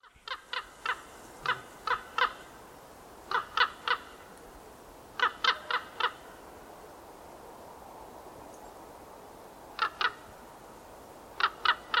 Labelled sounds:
Northern Raven (Corvus corax)
- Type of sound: alarm call, call
- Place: Gmina Twardogóra (near Gola Wielka), Oleśnica County, Lower Silesian Voivodeship, Poland
- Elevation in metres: 240
- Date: 2014-04-14 00:30
- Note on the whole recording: Bird frightened out of the nest